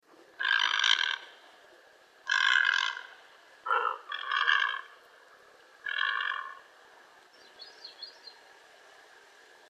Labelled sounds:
Great Egret (Ardea alba)
- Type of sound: call
- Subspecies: egretta
- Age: adult
- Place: Zona de Restauración Laguna Grande, Baja California, Mexico
- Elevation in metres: 10
- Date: 2021-05-14 17:38
- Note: three birds flushed, perhaps from a nesting area--behavior seemed odd in some way versus normal simply flying away; river slough of Rio Colorado; calling in flight